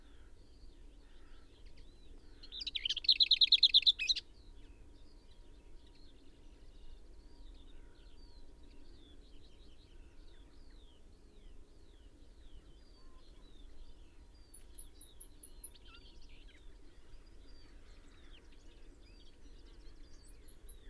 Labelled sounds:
Lesser Whitethroat (Curruca curruca)
- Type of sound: song, subsong
- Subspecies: curruca
- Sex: male
- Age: adult
- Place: Ryedale District (near Weaverthorpe), North Yorkshire, England, United Kingdom
- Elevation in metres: 90
- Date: 2020-05-27 08:04